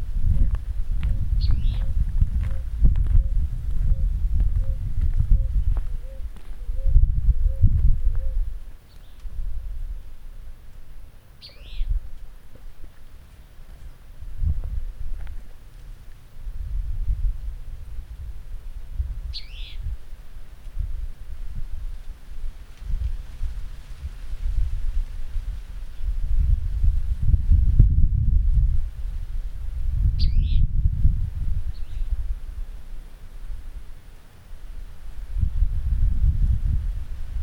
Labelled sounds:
Lesser Elaenia (Elaenia chiriquensis)
- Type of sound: song